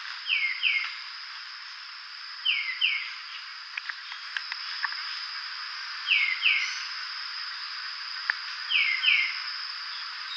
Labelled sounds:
White-cheeked Bullfinch (Pyrrhula leucogenis)
- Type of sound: call
- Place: Mount Kitanglad Range Natural Park (near Malaybalay City), Bukidnon, Northern Mindanao, Philippines
- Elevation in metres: 1900
- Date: 2016-03-25 13:00